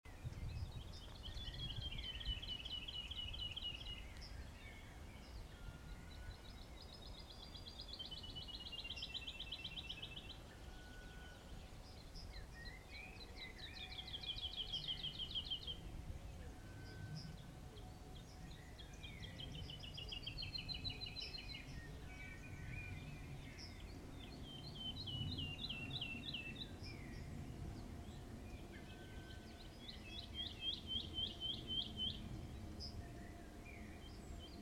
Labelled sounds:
Woodlark (Lullula arborea)
- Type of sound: song
- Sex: male
- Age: adult
- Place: Merishausen, Schaffhausen, Schaffhausen, Switzerland
- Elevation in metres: 750
- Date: 2021-05-11 07:30